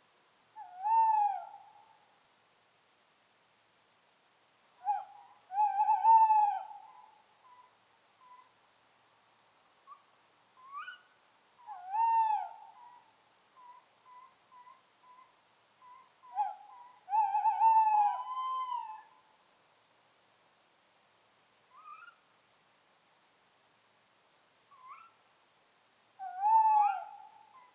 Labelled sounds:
Tawny Owl (Strix aluco)